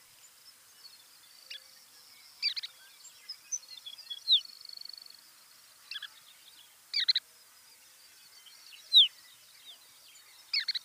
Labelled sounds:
Chestnut-collared Longspur (Calcarius ornatus)